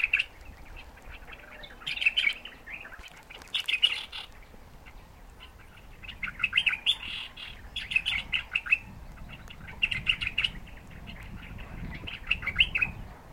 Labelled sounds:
White-browed Bulbul (Pycnonotus luteolus)
- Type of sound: song